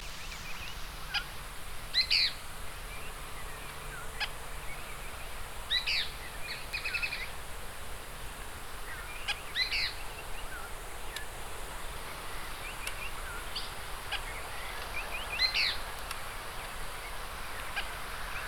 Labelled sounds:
Bicolored Hawk (Accipiter bicolor)
- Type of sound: call
- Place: Quibor - Sanare road, Lara, Venezuela
- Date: 2000-07-22 08:00
- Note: ID certainty 100%. (Archiv. tape 111 side A track 17 seq. A)